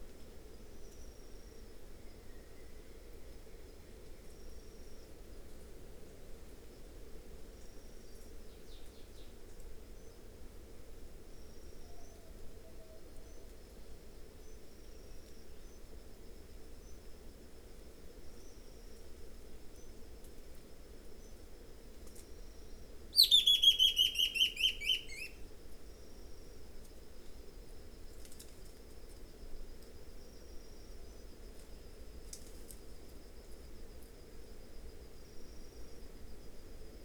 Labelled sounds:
Lesser Woodcreeper (Xiphorhynchus fuscus)
- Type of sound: song